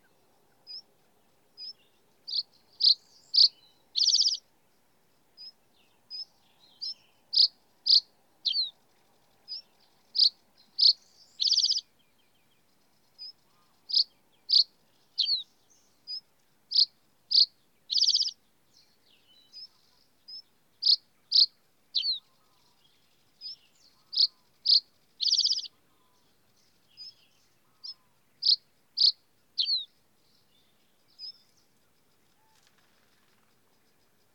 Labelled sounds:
Common Reed Bunting (Emberiza schoeniclus)
- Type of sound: song
- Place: Asköviken, Västerås, Sweden
- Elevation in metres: 10
- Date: 2015-05-16 03:02
- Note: Song from a bush close to the wetland. Too dark to be seen